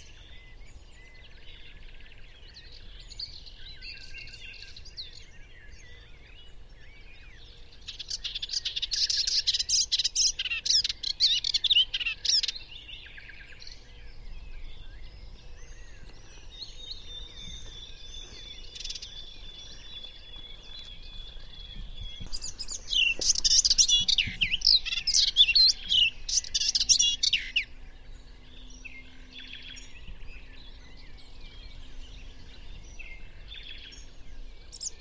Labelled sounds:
Melodious Warbler (Hippolais polyglotta)